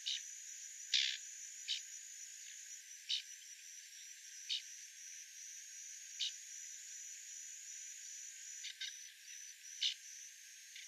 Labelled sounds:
African Reed Warbler (Acrocephalus baeticatus)
- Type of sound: call